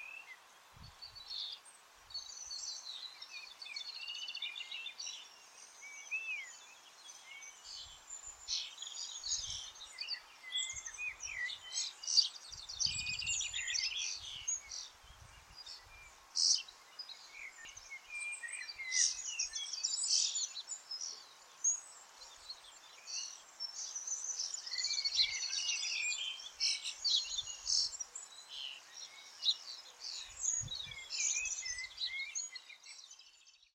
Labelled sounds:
Spotless Starling (Sturnus unicolor)